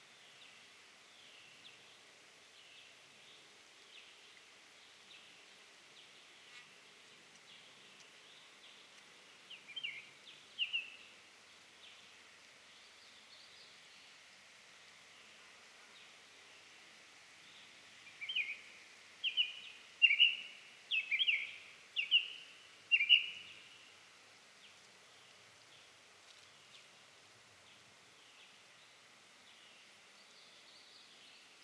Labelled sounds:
Summer Tanager (Piranga rubra)
- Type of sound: song